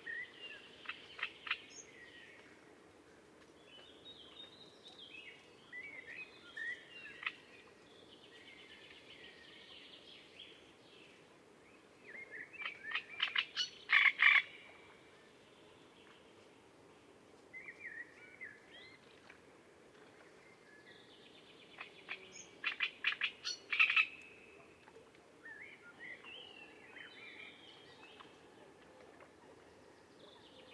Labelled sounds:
Great Reed Warbler (Acrocephalus arundinaceus)
- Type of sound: song